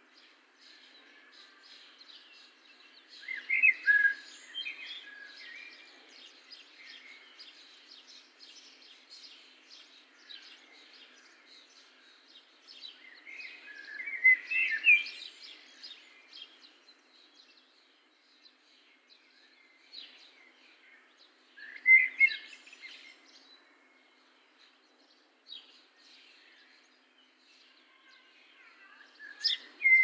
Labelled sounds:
Common Blackbird (Turdus merula)